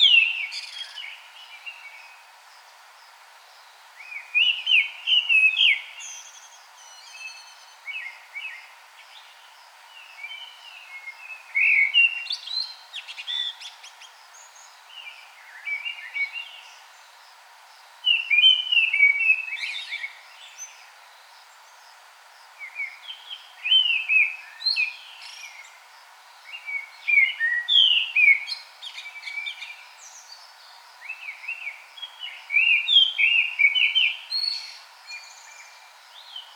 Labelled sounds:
Grey-winged Blackbird (Turdus boulboul)
- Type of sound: dawn song